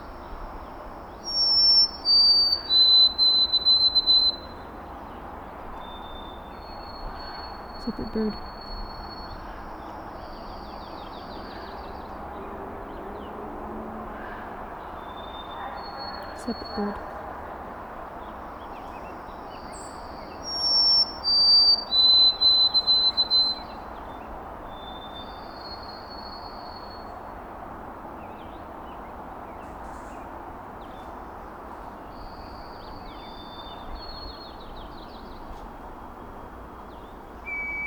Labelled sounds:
White-throated Sparrow (Zonotrichia albicollis)
- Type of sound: song